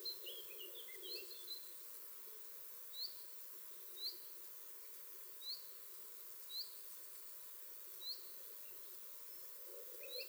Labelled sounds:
Common Chiffchaff (Phylloscopus collybita)